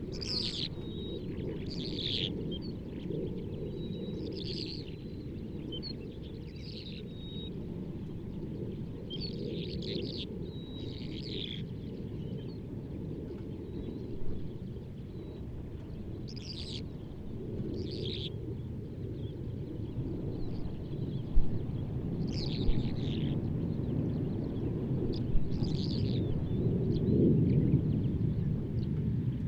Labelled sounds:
Bimaculated Lark (Melanocorypha bimaculata)
- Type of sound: song
- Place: Dubai, United Arab Emirates
- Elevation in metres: 80
- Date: 2023-10-29 09:30